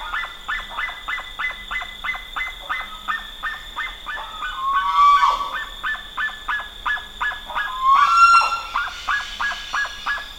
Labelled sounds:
Cauca Guan (Penelope perspicax)